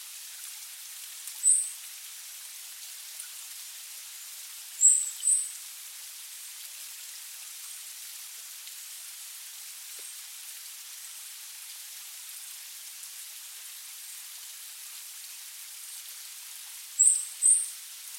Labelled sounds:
Fulvous-crested Tanager (Tachyphonus surinamus)
- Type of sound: call, song
- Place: Roura, Cacao, French Guiana
- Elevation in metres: 160
- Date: 2018-10-26 11:00